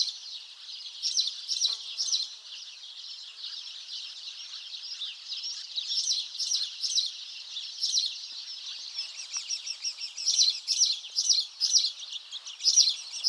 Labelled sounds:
Spanish Sparrow (Passer hispaniolensis)